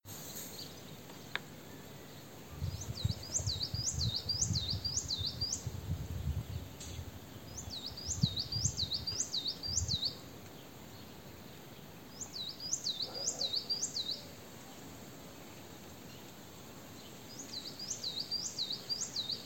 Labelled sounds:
Coal Tit (Periparus ater)
- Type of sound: song
- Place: Cuenca Alta del Manzanares (near Soto del Real), Madrid, Comunidad de Madrid, Spain
- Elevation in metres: 950
- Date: 2020-05-02 15:57